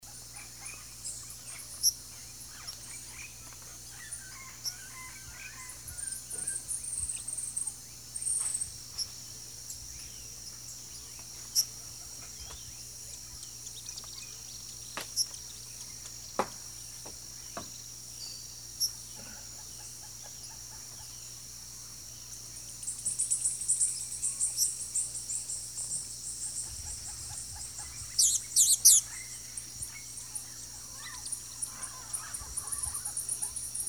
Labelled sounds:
Crowned Slaty Flycatcher (Griseotyrannus aurantioatrocristatus)
- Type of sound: call
- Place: Sacha Lodge, Sucumbios, Ecuador
- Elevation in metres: 250
- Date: 2006-08-05 09:00
- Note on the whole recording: Natural vocalizations from a bird (possibly due to presence of another nearby) in the Ceiba that houses the wooden platform. Leaned forward and bobbed head excitedly while vocalizing